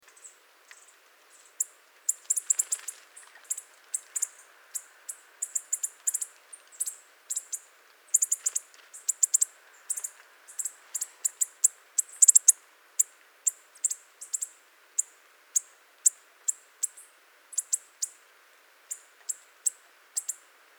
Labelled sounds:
Pardusco (Nephelornis oneilli)
- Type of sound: call
- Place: Bosque Unchog, Huanuco, Peru
- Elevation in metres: 3500
- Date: 2009-12-12 13:00
- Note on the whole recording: from a flock of about 10 birds